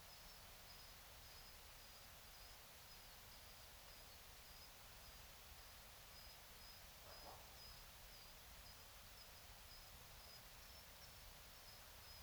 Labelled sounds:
White-rumped Swift (Apus caffer)
- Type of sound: begging call